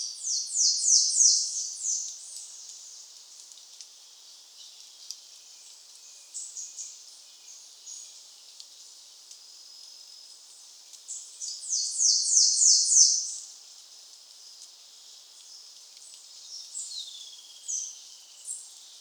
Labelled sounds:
Golden-crowned Warbler (Basileuterus culicivorus)
- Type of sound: song